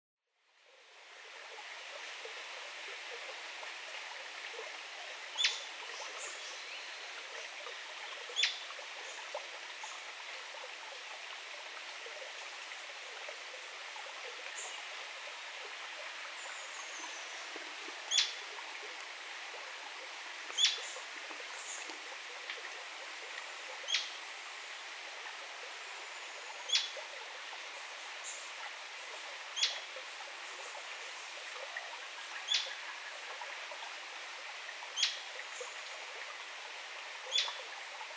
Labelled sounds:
Atlantic Royal Flycatcher (Onychorhynchus swainsoni)
- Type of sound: call
- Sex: male
- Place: Intervales State Park. Mirante, Brazil
- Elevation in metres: 900
- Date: 2013-12-28 09:00